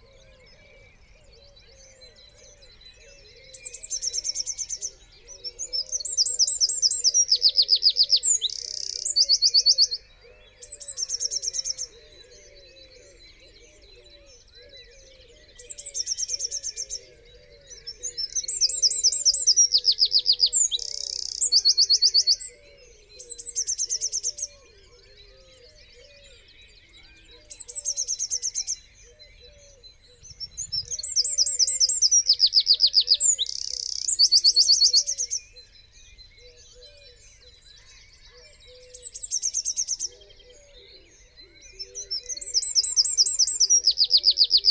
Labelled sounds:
Eurasian Wren (Troglodytes troglodytes)
- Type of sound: song